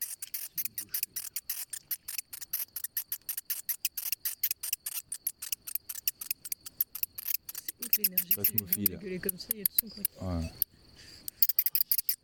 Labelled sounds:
Leisler's Noctule (Nyctalus leisleri)
- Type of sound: distress call